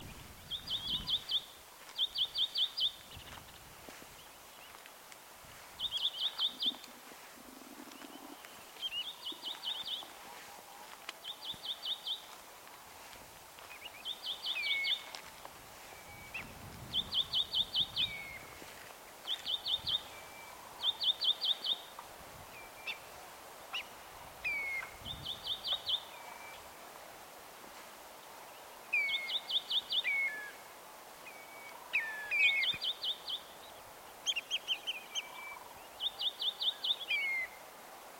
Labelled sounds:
Broad-billed Flycatcher (Myiagra ruficollis)
- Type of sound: call
- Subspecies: ruficollis
- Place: Olio River, Kupang Bay, West Timor, Indonesia
- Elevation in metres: 8
- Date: 2012-08-15 07:00
- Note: In mangrove